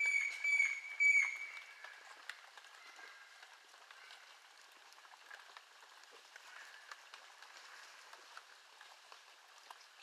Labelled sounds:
Eared Quetzal (Euptilotis neoxenus)
- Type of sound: song